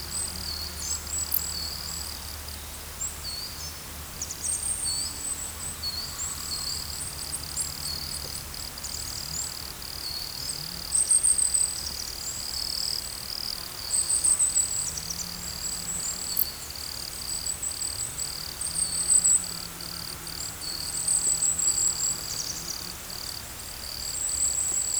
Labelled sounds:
Wood Cricket (Nemobius sylvestris)
- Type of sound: calling song